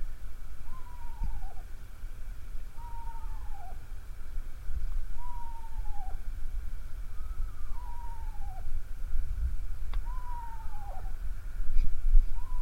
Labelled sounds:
Eastern Screech Owl (Megascops asio)